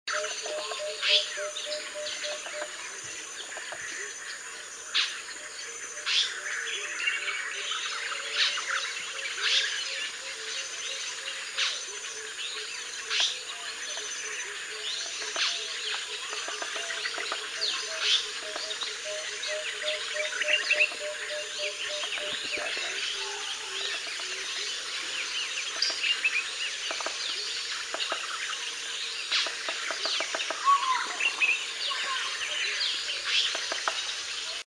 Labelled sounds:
Blue-billed Malimbe (Malimbus nitens)
- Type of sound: call
- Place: feeder road to Sushen Forest, Ghana
- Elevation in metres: 135
- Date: 2016-01-17 07:48
- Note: Mic handling noise. Same individual as other BBM recordings for this date